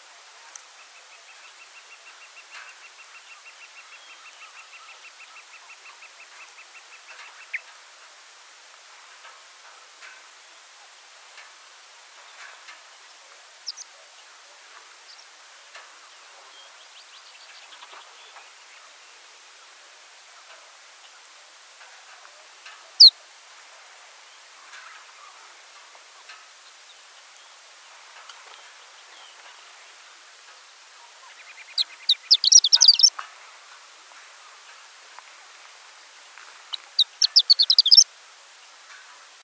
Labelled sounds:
Horned Lark (Eremophila alpestris)